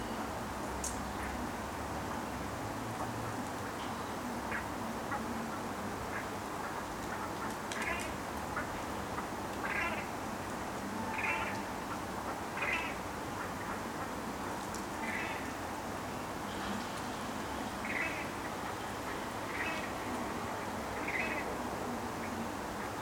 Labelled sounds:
Brant Goose (Branta bernicla)
- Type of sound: nocturnal flight call
- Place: Dunkerque, Nord, Hauts-de-France, France
- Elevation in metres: 10
- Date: 2020-10-15 21:29